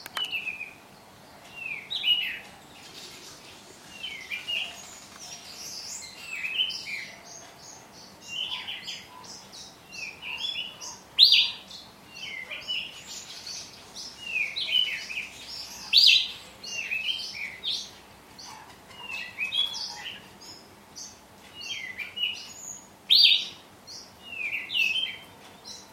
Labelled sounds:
Cape Robin-Chat (Cossypha caffra)
- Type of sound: song
- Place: Somerset East, Western District, Eastern Cape, South Africa
- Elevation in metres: 550
- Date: 2015-02-18 06:30